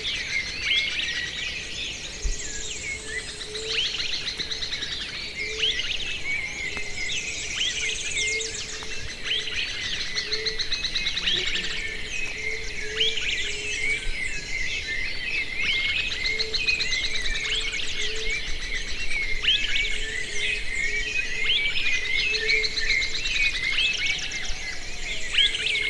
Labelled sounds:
Streaked Flycatcher (Myiodynastes maculatus)
- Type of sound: dawn song